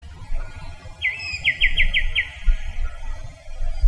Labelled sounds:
White-winged Becard (Pachyramphus polychopterus)
- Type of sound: song
- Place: Sítio Moita, Cláudio, Minas Gerais, Brazil
- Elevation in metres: 800
- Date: 2014-01-04 09:30